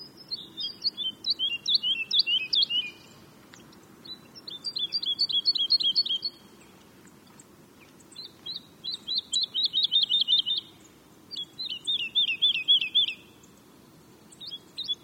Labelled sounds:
Woodlark (Lullula arborea)
- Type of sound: song